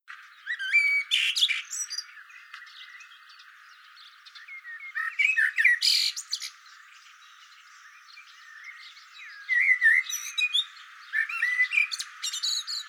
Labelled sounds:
Common Blackbird (Turdus merula)
- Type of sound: song
- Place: Gedser, Danmarksgade, Denmark
- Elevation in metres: 8
- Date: 2017-05-15 14:18
- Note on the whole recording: Filtering option 'high pass' used in Audacity. In addition, a volume increase applied